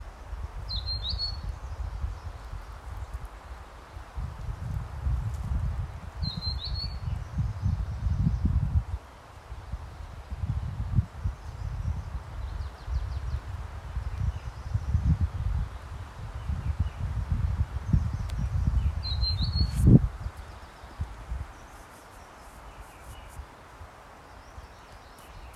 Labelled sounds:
Grey-headed Canary-flycatcher (Culicicapa ceylonensis)
- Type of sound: song
- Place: Qingbixi, Dali, Yunnan, China
- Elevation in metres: 2400
- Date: 2022-04-27 11:31